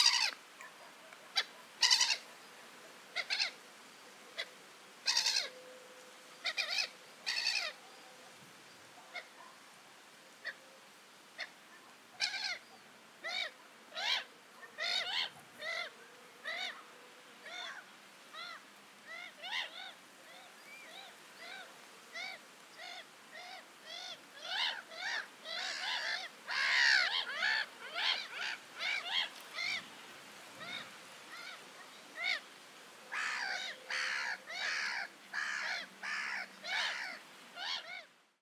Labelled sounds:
Black-headed Gull (Chroicocephalus ridibundus)